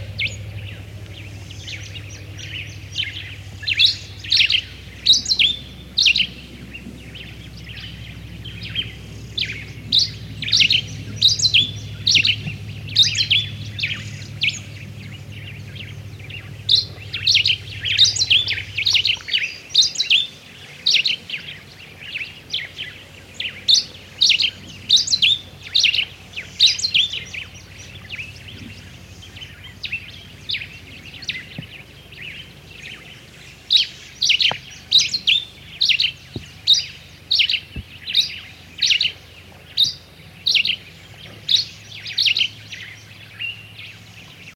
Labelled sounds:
Grey-crested Finch (Lophospingus griseocristatus)
- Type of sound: song